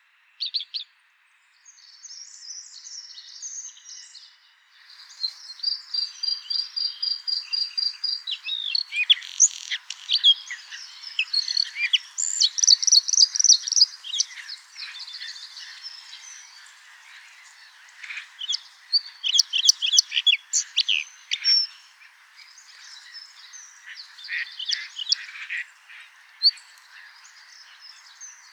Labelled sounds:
Bluethroat (Luscinia svecica)
- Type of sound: song